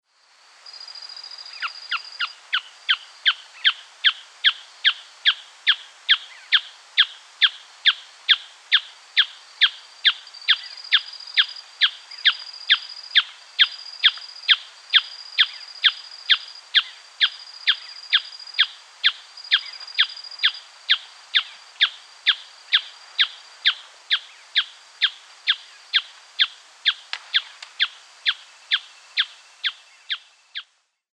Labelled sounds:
Planalto Tapaculo (Scytalopus pachecoi)
- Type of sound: song
- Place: PN Iguazu, Misiones, Argentina
- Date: 1994-03-17